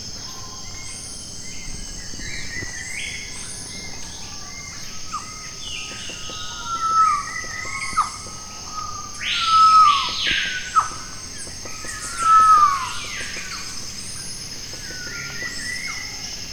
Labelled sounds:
Pavonine Quetzal (Pharomachrus pavoninus)
- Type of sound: song